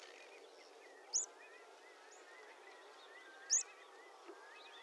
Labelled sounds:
Water Pipit (Anthus spinoletta)
- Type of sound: flight call
- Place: La Grande Crique - Sainte-Marie-du-Mont, Manche, Normandy, France
- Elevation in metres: 0
- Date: 2024-03-06 10:13